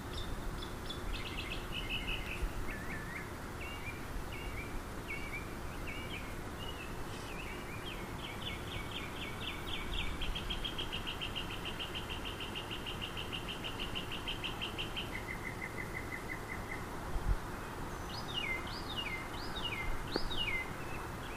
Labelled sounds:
Northern Mockingbird (Mimus polyglottos)
- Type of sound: song